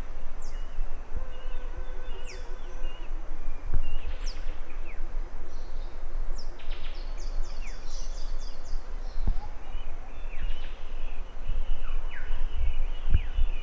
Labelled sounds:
Mistletoebird (Dicaeum hirundinaceum)
- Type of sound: song